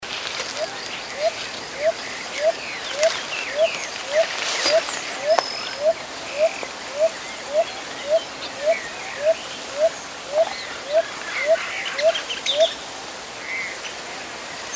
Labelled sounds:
Plain-breasted Ground Dove (Columbina minuta)
- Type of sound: song
- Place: Roraima. RR-319, c. 150 km NE of Boa Vista, Brazil
- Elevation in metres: 120
- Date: 2001-07-12 13:40
- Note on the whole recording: at foot of rocky hillside with semi-deciduous woodland